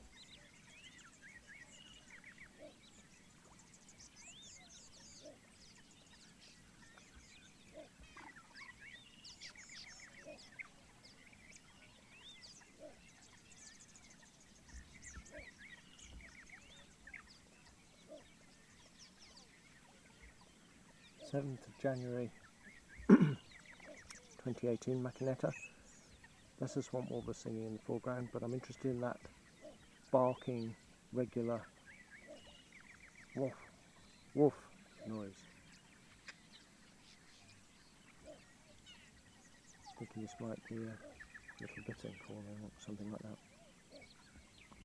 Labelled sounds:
Little Bittern (Ixobrychus minutus)
- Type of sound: call